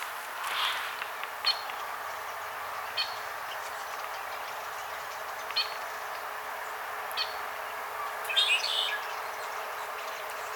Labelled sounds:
Red-winged Blackbird (Agelaius phoeniceus)
- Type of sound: song
- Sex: female
- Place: Swan Lake, Victoria, B.C., Canada
- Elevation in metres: 10
- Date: 2021-10-04 17:30
- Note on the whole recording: Natural vocalizations from single individual perched in reeds in marshy wetlands on southern edge of lake. Uncertain but sounds like a call from a Virginia Rail on this recording